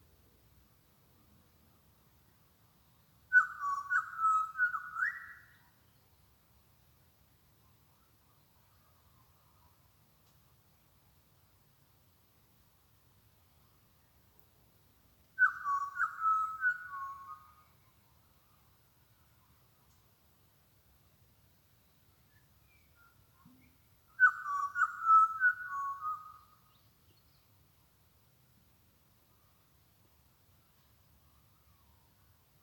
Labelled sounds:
Pied Butcherbird (Cracticus nigrogularis)
- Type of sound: call